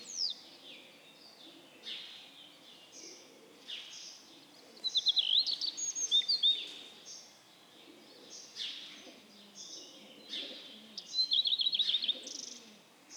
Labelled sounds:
Common Redstart (Phoenicurus phoenicurus)